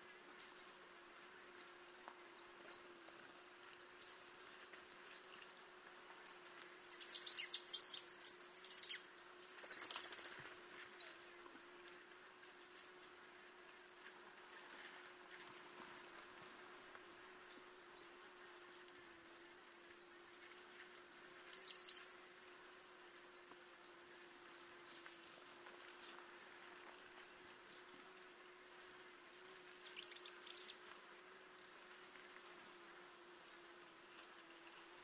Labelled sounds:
Bluish Flowerpiercer (Diglossa caerulescens)